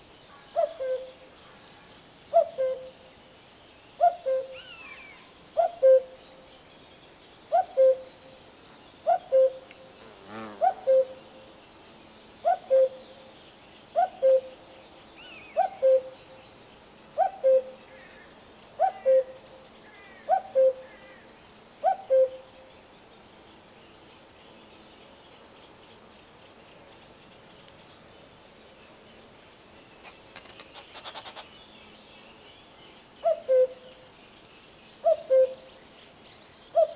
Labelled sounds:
Common Cuckoo (Cuculus canorus)
- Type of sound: song
- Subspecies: canorus
- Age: adult
- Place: Kölked, Mohács District, Baranya, Hungary
- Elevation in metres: 80
- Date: 2012-04-30 07:15
- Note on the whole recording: Not modified. The Cuckoo was finally chased off by a Eurasian Jay. Gallery forest